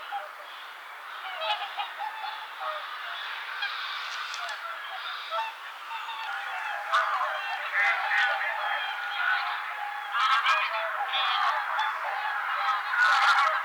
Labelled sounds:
Whooper Swan (Cygnus cygnus)